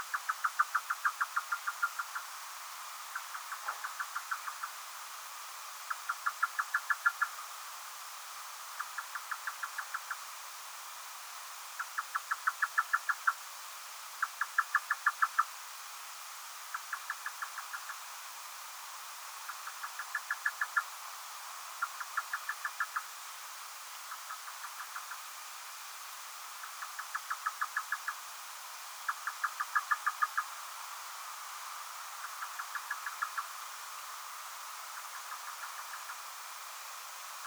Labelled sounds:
Grey Nightjar (Caprimulgus jotaka)
- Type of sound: song